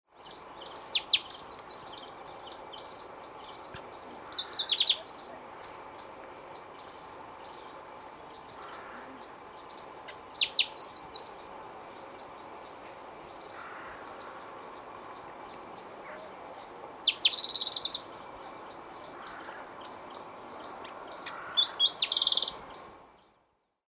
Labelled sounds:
Yellow-streaked Warbler (Phylloscopus armandii)
- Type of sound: song
- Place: Napa Hai, near Deqen, China
- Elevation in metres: 3300
- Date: 2008-06-06 09:15
- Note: Recorded in scrubby, mixed woodland on the slopes above the lake. At the time of the recording I noted this bird as an unidentified Cettia- or Phylloscopus-type warbler. It was identified as Yellow-streaked Warbler in the mystery forum by Anon Torimi. Plain brown upperparts and concolor crown. Underparts whitish: throat white, sides more dingy & faintly brownish. Eyebrow white or creamy, perhaps disappearing in front of the eye. Mandible pinkish, legs orangey-pink. 13-14 cm long. Same species as XC321798, now responding to broadcast of that recording